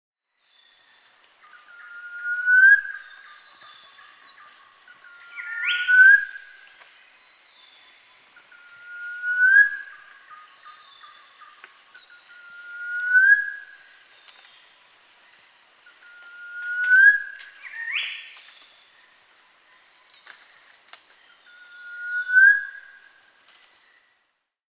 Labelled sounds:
Dark-throated Oriole (Oriolus xanthonotus)
- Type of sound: song
- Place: Deremakot forest reserve, Sabah, Borneo, Malaysia
- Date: 2017-02-09 10:00